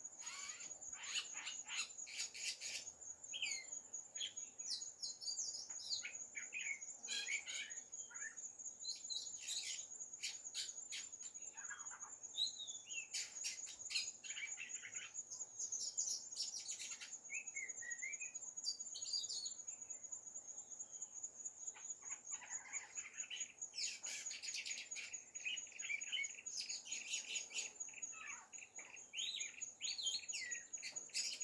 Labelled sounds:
Mocking Cliff Chat (Thamnolaea cinnamomeiventris)